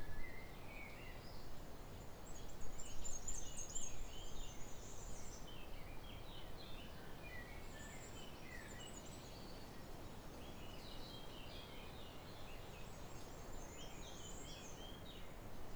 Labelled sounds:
Goldcrest (Regulus regulus)
- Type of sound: song